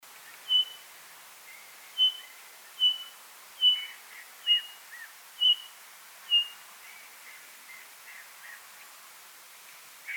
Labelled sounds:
Pririt Batis (Batis pririt)
- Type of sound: song
- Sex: male
- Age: adult
- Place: Route 356 nr Route 355, Breede River DC, Cape Winelands, Western Cape, South Africa
- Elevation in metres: 750
- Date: 2019-10-22 11:42